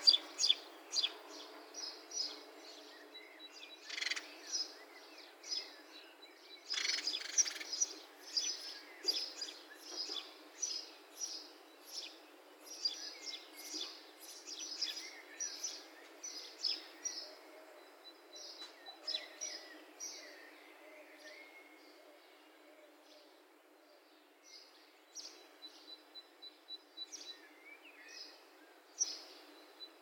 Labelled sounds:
House Sparrow (Passer domesticus)